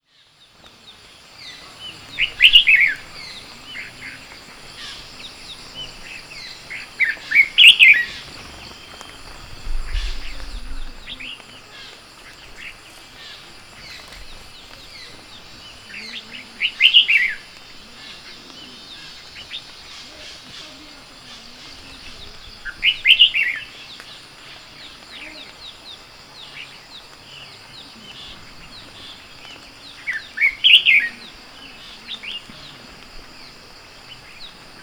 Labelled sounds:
Red-whiskered Bulbul (Pycnonotus jocosus)
- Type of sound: call, song
- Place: Thikhong Substation, Thung Yai Naresuan Wildlife Sanctuary, Thailand
- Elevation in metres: 800
- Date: 2017-04-15 18:45
- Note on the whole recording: Several of the background 'purr' calls after 1:30 sound more like Black-crested Bulbul